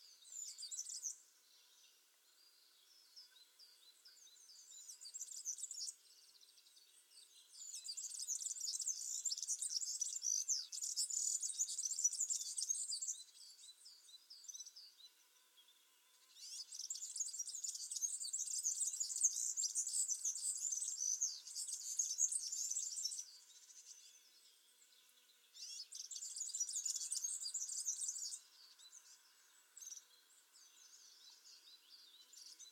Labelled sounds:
European Serin (Serinus serinus)